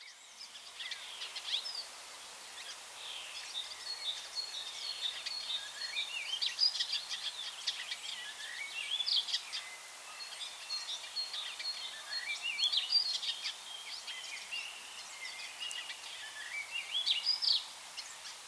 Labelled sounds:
Icterine Warbler (Hippolais icterina)
- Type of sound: song
- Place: Crassy, Divonne, Ain, France
- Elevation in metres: 460
- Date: 2014-04-30 11:00
- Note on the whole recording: Song by a migrant (scarce in this area)